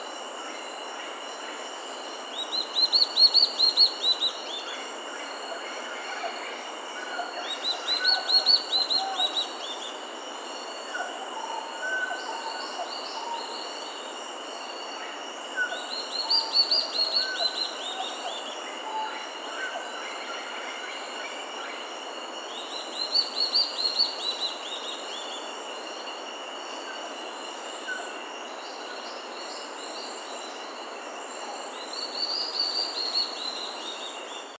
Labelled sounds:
Spot-backed Antbird (Hylophylax naevius)
- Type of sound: song